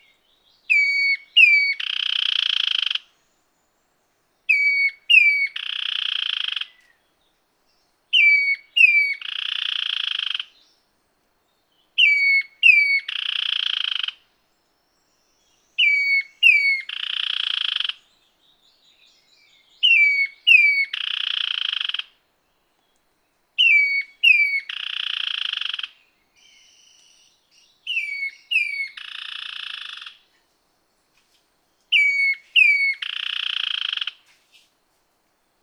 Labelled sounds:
Eastern Woodhaunter (Automolus subulatus)
- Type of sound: song